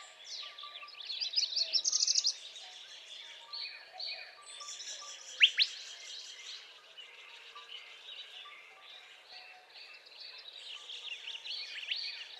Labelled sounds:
Curve-billed Thrasher (Toxostoma curvirostre)
- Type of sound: call